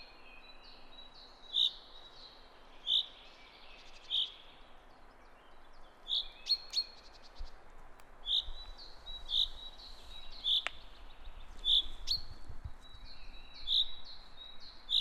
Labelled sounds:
Common Chaffinch (Fringilla coelebs)